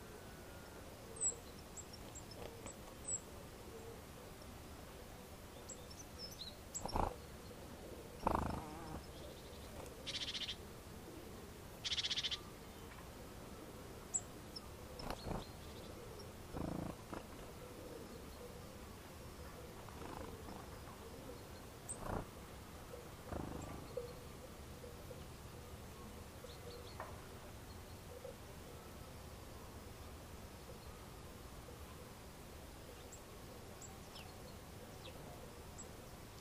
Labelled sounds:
Great Tit (Parus major)
- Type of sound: call